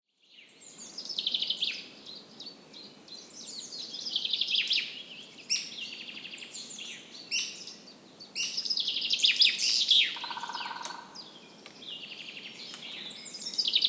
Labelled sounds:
Common Chaffinch (Fringilla coelebs)
- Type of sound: song
- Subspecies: transcaspia
- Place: Darkesh, Maneh Va Samalqan, North Khorasan Province, Iran
- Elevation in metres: 1600
- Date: 2022-04-30 10:00